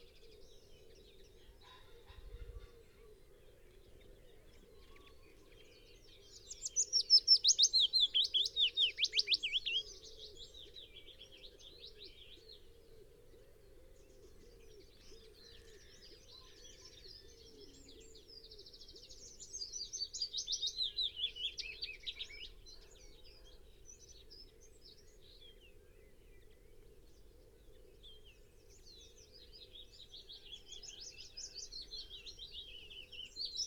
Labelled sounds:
Willow Warbler (Phylloscopus trochilus)
- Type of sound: song